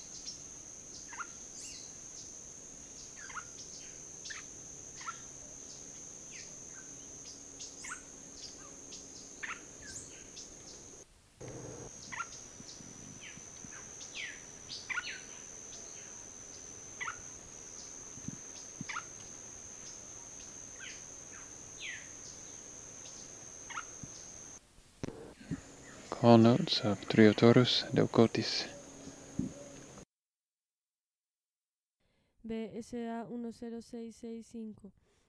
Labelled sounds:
Buff-breasted Wren (Cantorchilus leucotis)